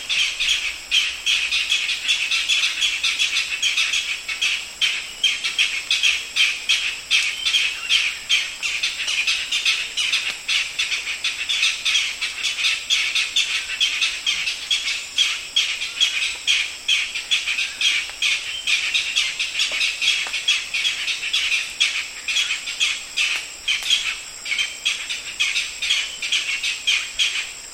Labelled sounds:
Barred Rail (Hypotaenidia torquata)
- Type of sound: call
- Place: Tambun, West Dumoga, North Sulawesi, Indonesia
- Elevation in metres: 160
- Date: 2014-09-15 08:30